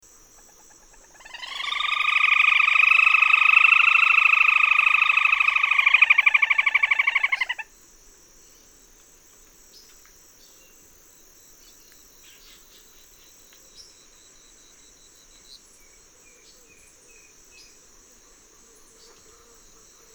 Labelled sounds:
Black-banded Crake (Laterallus fasciatus)
- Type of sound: song
- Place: El Para, east of Archidona, Napo, Ecuador
- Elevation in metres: 750
- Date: 2011-01-14 11:20